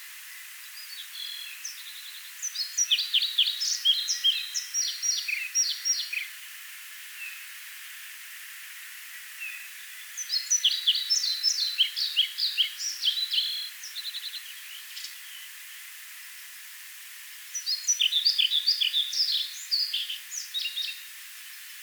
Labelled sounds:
European Pied Flycatcher (Ficedula hypoleuca)